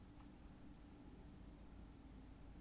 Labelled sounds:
Redwing (Turdus iliacus)
- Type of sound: nocturnal flight call
- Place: Great Britain (near Nafferton), East Riding of Yorkshire, England, United Kingdom
- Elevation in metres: 10
- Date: 2020-04-05 01:38